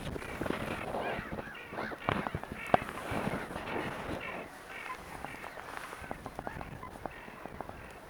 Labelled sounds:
Ferruginous Duck (Aythya nyroca)
- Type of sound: flight call
- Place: Spytkowice, pow.wadowicki, woj.małopolskie, Poland
- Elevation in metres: 220
- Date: 2022-03-31 12:00